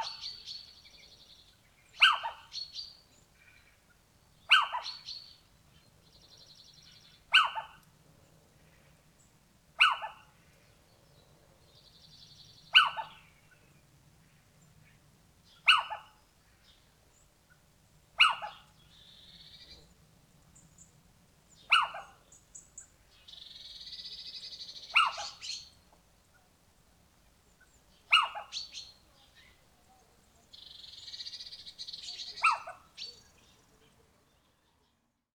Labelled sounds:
Little Owl (Athene noctua)
- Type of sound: call